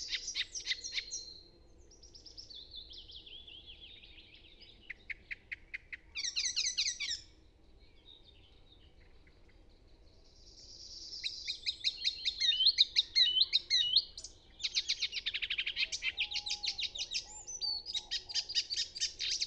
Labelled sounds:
Icterine Warbler (Hippolais icterina)